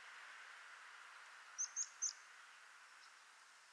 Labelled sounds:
Meadow Pipit (Anthus pratensis)
- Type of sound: flight call
- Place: Coulaines, Sarthe, Pays de la Loire, France
- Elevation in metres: 50
- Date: 2020-10-12 12:30